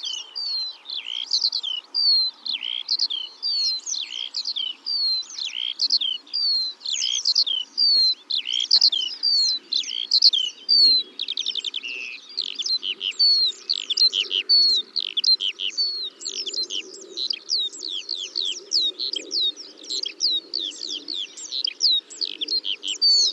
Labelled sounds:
Eurasian Skylark (Alauda arvensis)
- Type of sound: song